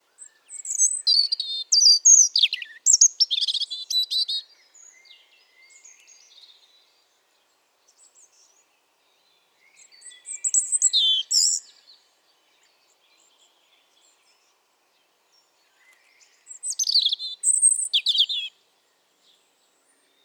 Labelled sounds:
European Robin (Erithacus rubecula)
- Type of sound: song
- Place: Béruges, Vienne, Nouvelle-Aquitaine, France
- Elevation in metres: 140
- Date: 2020-02-12 16:13
- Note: Parabole DIY (2x micro EM172) + zoom H2n